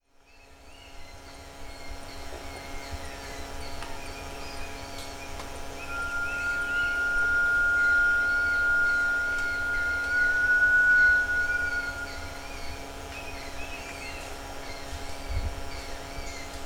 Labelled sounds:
Brazilian Tinamou (Crypturellus strigulosus)
- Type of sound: song
- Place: Reserva Biologica do Gurupi, Brazil
- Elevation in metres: 190
- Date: 2017-12-07 07:30